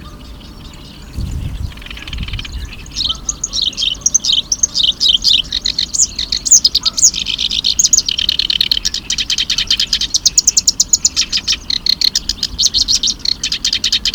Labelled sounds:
Black-browed Reed Warbler (Acrocephalus bistrigiceps)
- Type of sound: song